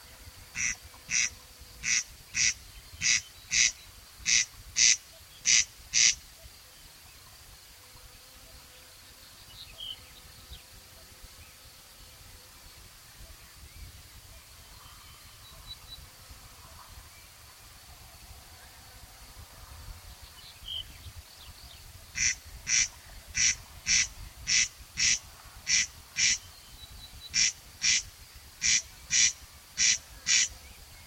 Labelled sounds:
Corn Crake (Crex crex)
- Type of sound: song